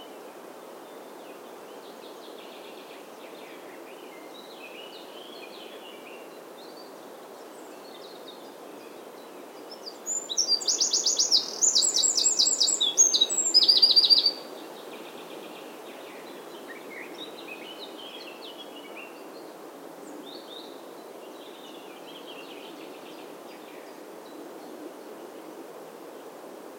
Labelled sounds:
Eurasian Wren (Troglodytes troglodytes)
- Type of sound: song